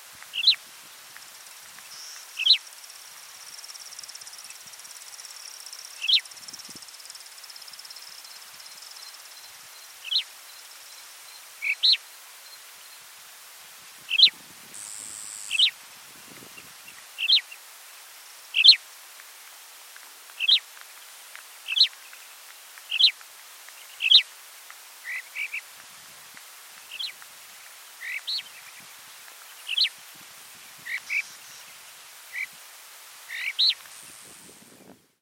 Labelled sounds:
Eastern Clapper Lark (Mirafra fasciolata)
- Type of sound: song